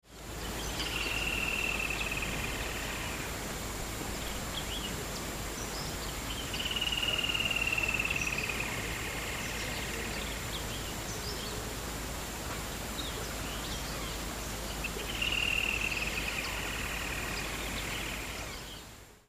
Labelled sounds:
Ruddy Crake (Laterallus ruber)
- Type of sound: call
- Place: Lamanai Outpost Lodge, Belize
- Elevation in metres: 7
- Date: 2011-03-28